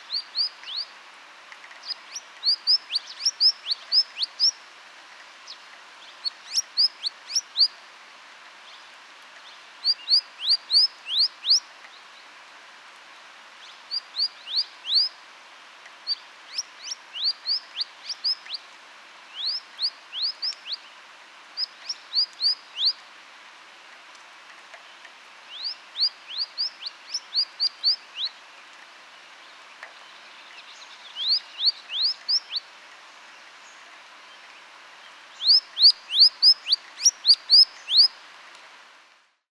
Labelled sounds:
Scarlet Minivet (Pericrocotus speciosus)
- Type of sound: song